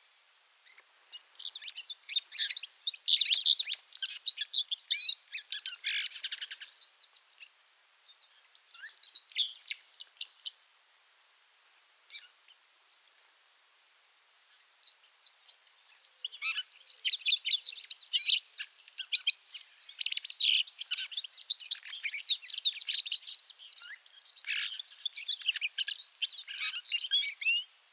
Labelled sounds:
Lawrence's Goldfinch (Spinus lawrencei)